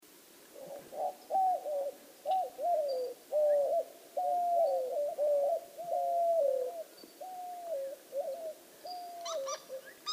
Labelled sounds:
White-winged Dove (Zenaida asiatica)
- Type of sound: call, song
- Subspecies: mearnsi
- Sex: male
- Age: adult
- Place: Arroyo La Bocana, Ensenada, Baja California, Mexico
- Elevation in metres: 300
- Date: 2021-04-21 07:16
- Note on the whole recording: multiple birds singing from tops of cardon cacti; interesting call after 1:31